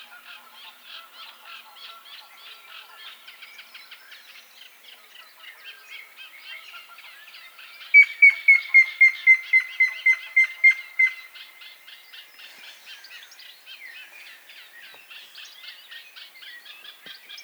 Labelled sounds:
Grey-headed Woodpecker (Picus canus)
- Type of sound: song